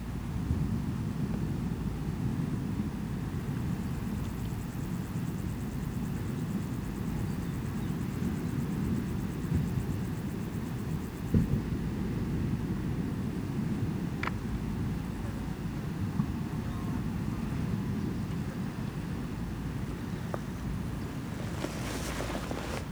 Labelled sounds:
Italian Dune Grasshopper (Omocestus uvarovi)
- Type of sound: calling song